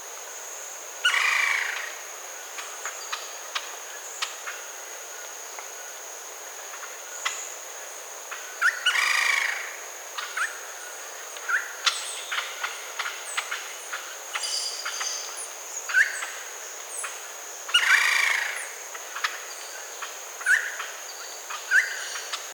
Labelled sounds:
Lineated Woodpecker (Dryocopus lineatus)
- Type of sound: song